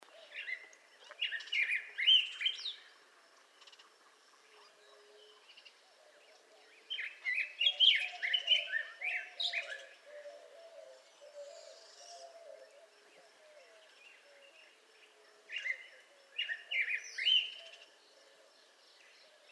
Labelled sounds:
Yellow Grosbeak (Pheucticus chrysopeplus)
- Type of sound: song
- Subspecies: dilutus
- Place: Alamos, Sonora, Mexico
- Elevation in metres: 400
- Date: 2018-07-21 18:25
- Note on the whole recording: vesper song; not seen; Rancho El Palmar road